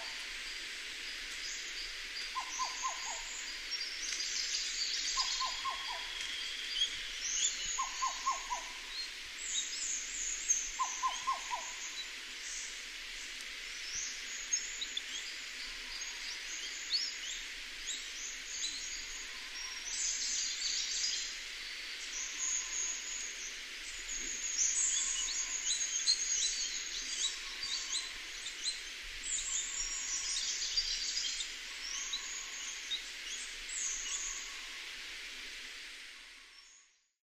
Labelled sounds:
Velvet Asity (Philepitta castanea)
- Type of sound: call